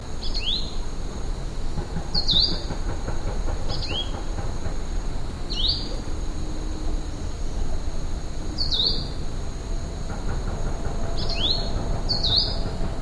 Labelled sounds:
Indochinese Yuhina (Staphida torqueola)
- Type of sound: call
- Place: Guangdong province, Nan Kun Shan, China
- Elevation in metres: 600
- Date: 2011-07-03